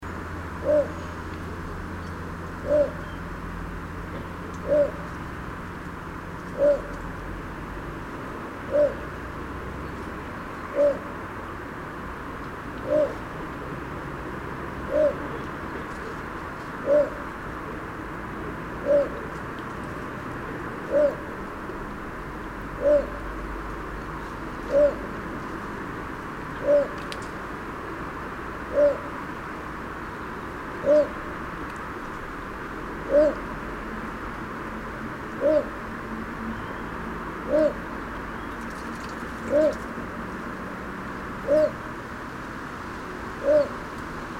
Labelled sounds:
Little Bittern (Ixobrychus minutus)
- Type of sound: song evening
- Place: Fort Scar, Warsaw (Fort Blizne, Warszawa), Poland
- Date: 2012-06-07 21:32